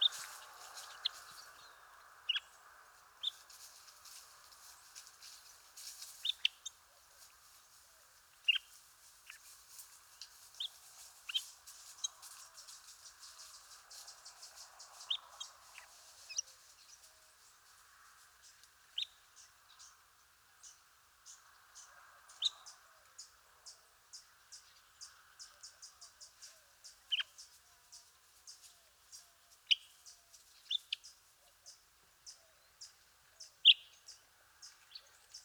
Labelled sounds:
Grey Silky-flycatcher (Ptiliogonys cinereus)
- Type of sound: call